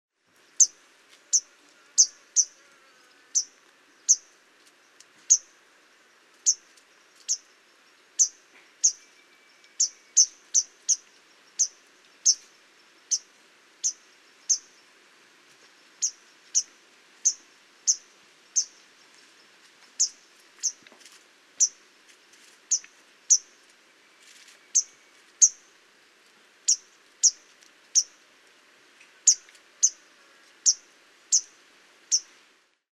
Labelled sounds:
Grey-sided Bush Warbler (Cettia brunnifrons)
- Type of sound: call
- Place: Eagle Nest pass area, Arrunachal Pradesh, India
- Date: 2018-03-31 10:00